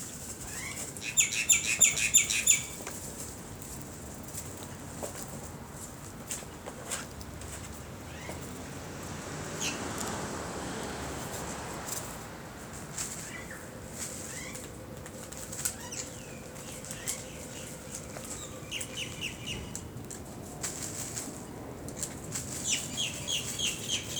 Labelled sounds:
Common Myna (Acridotheres tristis)
- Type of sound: song